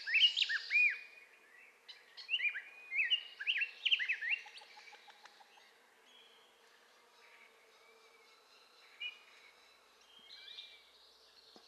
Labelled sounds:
Yellow Grosbeak (Pheucticus chrysopeplus)
- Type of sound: song